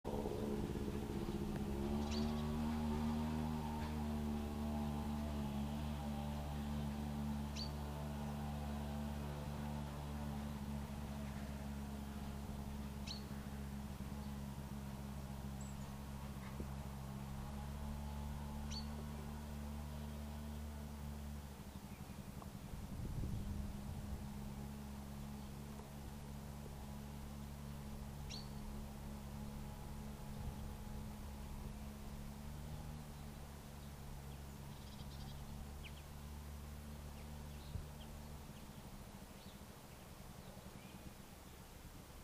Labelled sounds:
Common Chaffinch (Fringilla coelebs)
- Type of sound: call
- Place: rivera del huéznar, sierra norte, sevilla, andalucía, Spain
- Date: 2015-01-16
- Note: Mediterranean forest with various species of quercus. Bosque mediterráneo con varias especies de quercus